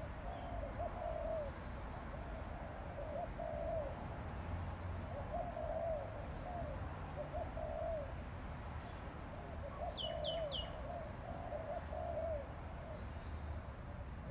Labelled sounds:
Spotted Dove (Spilopelia chinensis)
- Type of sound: dawn song